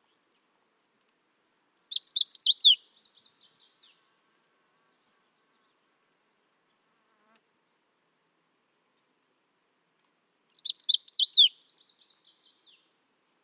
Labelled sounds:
Magnolia Warbler (Setophaga magnolia)
- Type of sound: song